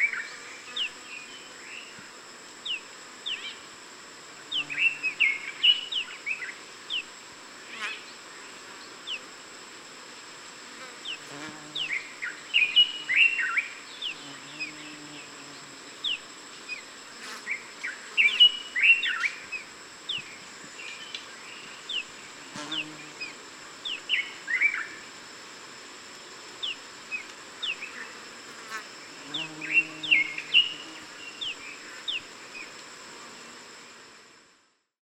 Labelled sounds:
Scarlet-chested Sunbird (Chalcomitra senegalensis)
- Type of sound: song